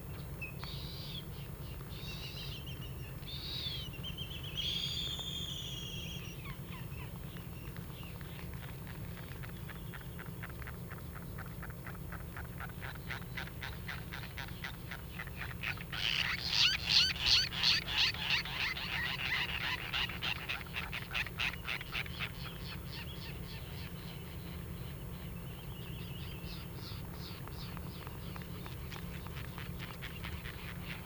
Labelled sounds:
White Tern (Gygis alba)
- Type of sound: call